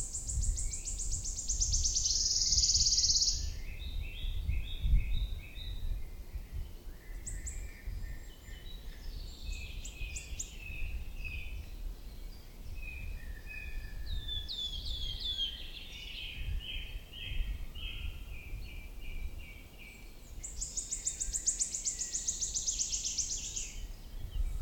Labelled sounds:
Wood Warbler (Phylloscopus sibilatrix)
- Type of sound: song